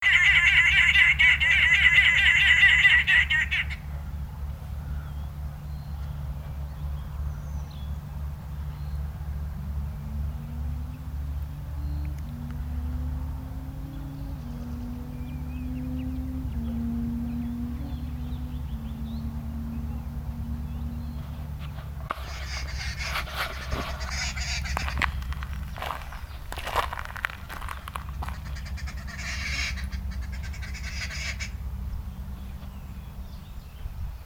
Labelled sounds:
Arrow-marked Babbler (Turdoides jardineii)
- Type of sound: call
- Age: adult
- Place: Polokwane NR ringsite, Polokwane, Limpopo, South Africa
- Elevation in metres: 1300
- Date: 2020-03-07 06:00